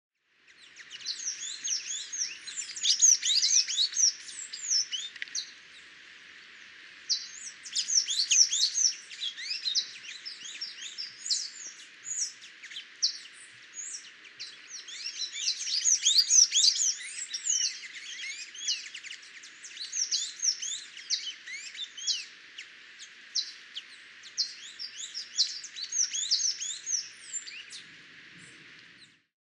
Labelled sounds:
Sayaca Tanager (Thraupis sayaca)